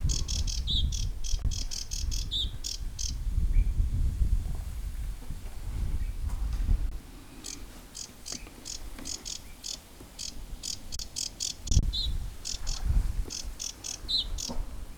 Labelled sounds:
Sedge Warbler (Acrocephalus schoenobaenus)
- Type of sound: song
- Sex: male
- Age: adult
- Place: Great Britain, Norfolk, England, United Kingdom
- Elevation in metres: 0
- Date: 2022-05-24 09:45
- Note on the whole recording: Tascam DR-05, no alterations made to vocalisation